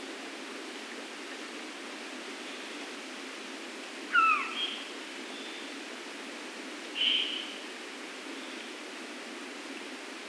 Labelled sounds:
Australian Owlet-nightjar (Aegotheles cristatus)
- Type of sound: call